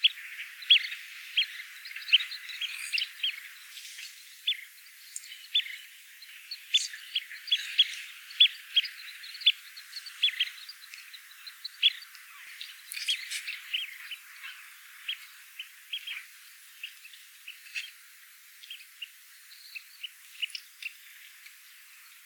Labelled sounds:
Kentish Plover (Charadrius alexandrinus)
- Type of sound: flight call
- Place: Hyères, Var, Provence-Alpes-Côte d'Azur, France
- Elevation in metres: 0
- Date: 2017-03-16 10:00